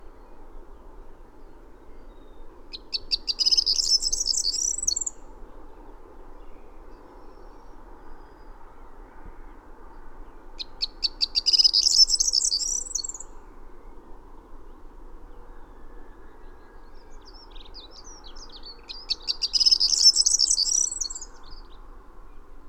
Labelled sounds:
Corn Bunting (Emberiza calandra)
- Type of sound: song
- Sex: male
- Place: Ryedale District (near Helperthorpe), North Yorkshire, England, United Kingdom
- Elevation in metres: 80
- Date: 2010-05-29 06:12
- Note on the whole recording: Corn bunting song ... not filtered ... parabolic ... background traffic noise